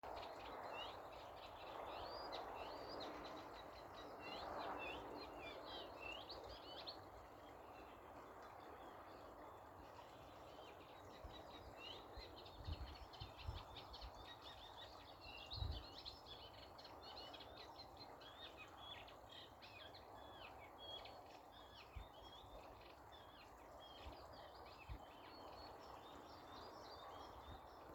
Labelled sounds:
Eurasian Reed Warbler (Acrocephalus scirpaceus)
- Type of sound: song
- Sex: male
- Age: adult
- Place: Gimonäs, Umeå, Västerbottens län, Sweden
- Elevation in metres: 2
- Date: 2021-05-24 06:30
- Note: No modifications of the recording. Thick underbrushes, dying trees in a riverside wetland forest with mixed leafy trees. No reed anywhere close. Singing from low/almost ground position, sometimes a bit higher in the bushes